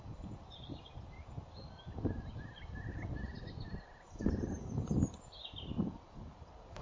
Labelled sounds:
Eurasian Whimbrel (Numenius phaeopus)
- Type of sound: call
- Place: Brue Estuary (near Burnham-on-Sea), Somerset, England, United Kingdom
- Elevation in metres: 10
- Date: 2021-09-13 07:29